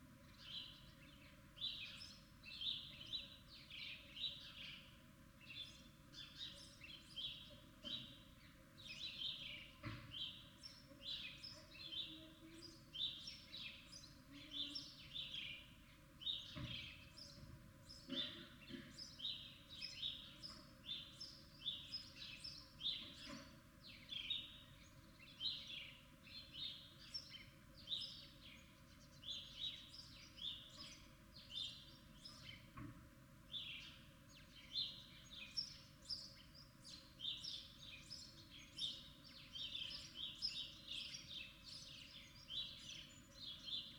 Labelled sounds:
House Sparrow (Passer domesticus)